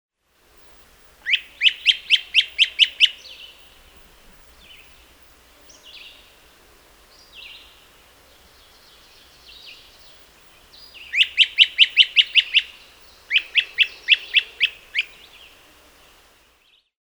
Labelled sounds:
Great Crested Flycatcher (Myiarchus crinitus)
- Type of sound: call
- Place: Beech Run Road, Preston Co., West Virginia, United States
- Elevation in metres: 630
- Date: 2010-05-07 11:50